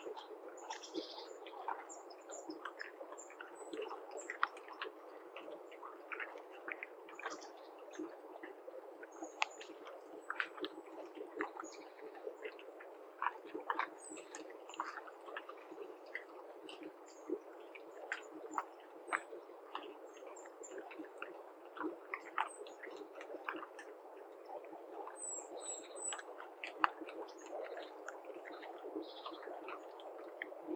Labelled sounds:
Great Tit (Parus major)
- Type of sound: call